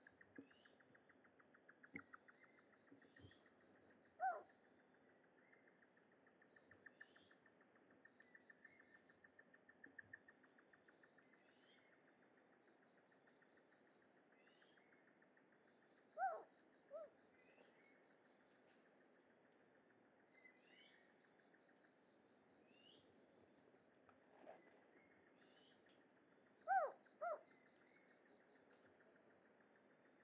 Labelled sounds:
Collared Scops Owl (Otus lettia)
- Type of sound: duet